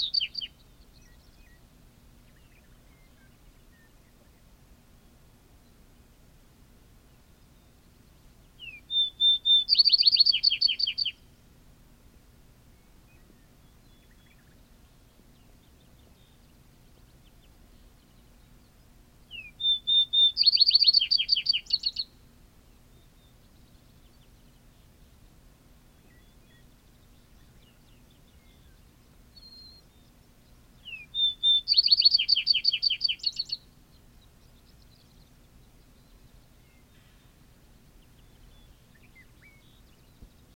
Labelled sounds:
Vesper Sparrow (Pooecetes gramineus)
- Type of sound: song